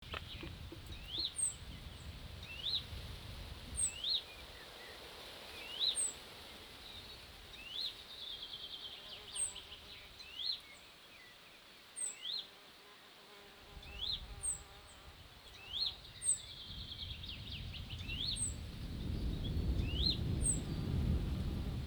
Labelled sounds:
Western Bonelli's Warbler (Phylloscopus bonelli)
- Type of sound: alarm call
- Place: Val-Maravel, Drome, Rhone-Alpes, France
- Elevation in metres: 1400
- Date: 2013-07-09 08:30